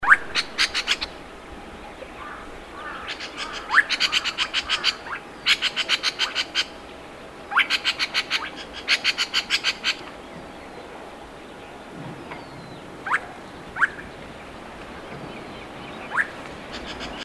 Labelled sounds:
Rusty-cheeked Scimitar Babbler (Erythrogenys erythrogenys)
- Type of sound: call
- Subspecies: ferrugilatus
- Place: Wangdue Phodrang, Wangdue Phodrang, Bhutan
- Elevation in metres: 1200
- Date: 2012-11-08 08:00
- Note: Two birds in the grounds of the lodge calling from vegetation along a ditch